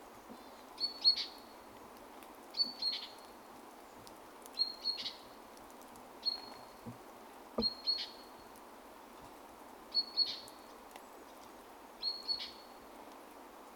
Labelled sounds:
Great Tit (Parus major)
- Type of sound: song
- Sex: male
- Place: Sirgumetsa, Luunja Parish, Tartu maakond, Estonia
- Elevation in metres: 60
- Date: 2020-02-08 10:30
- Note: Same bird as in XC525897 High-pass filter 200 Hz to reduce recorder handling noise